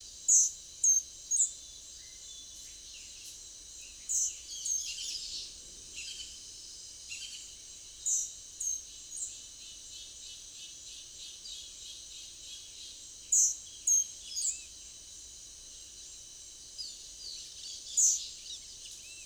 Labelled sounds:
Rufous-tailed Hummingbird (Amazilia tzacatl)
- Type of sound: song
- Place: UJAT Dacbiol, Villahermosa, Centro Municipality, Tabasco, Mexico
- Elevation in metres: 10
- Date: 2024-03-27 06:17